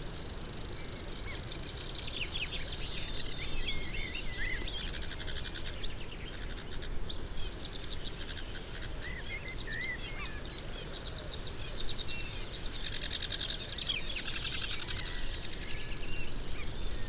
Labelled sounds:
Common Grasshopper Warbler (Locustella naevia)
- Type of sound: song